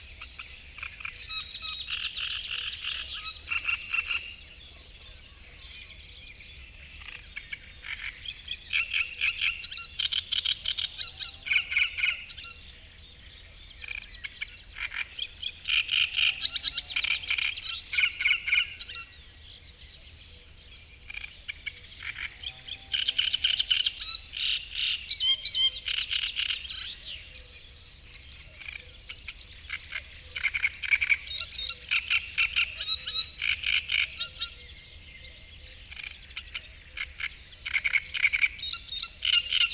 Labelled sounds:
Marsh Frog (Pelophylax ridibundus)
- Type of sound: advertisement call